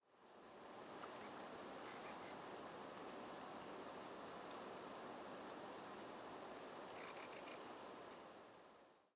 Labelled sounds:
Mistle Thrush (Turdus viscivorus)
- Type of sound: nocturnal flight call
- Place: Tarnos, Landes, Nouvelle-Aquitaine, France
- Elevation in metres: 40
- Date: 2021-11-05 04:00